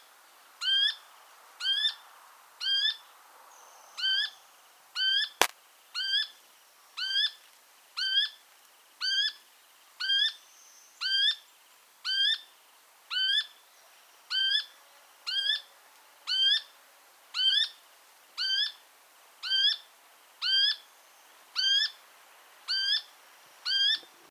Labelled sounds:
Rufous Spinetail (Synallaxis unirufa)
- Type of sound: song